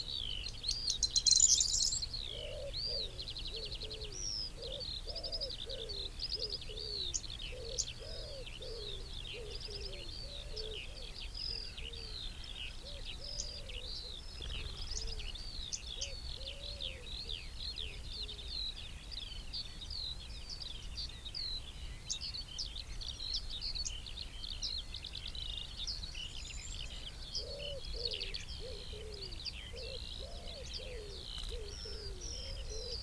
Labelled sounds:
Corn Bunting (Emberiza calandra)